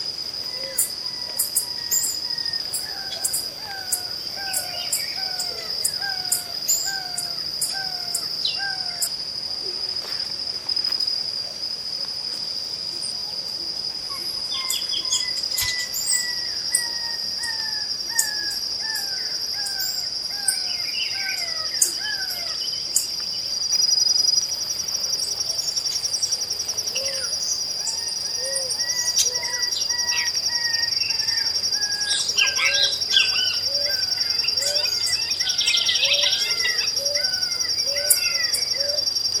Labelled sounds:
Laughing Falcon (Herpetotheres cachinnans)
- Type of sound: call
- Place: Reserva do Setor Sítio de Recreio Caraíbas-Goiânia, Goiás, Brazil
- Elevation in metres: 750
- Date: 2022-03-01 7:25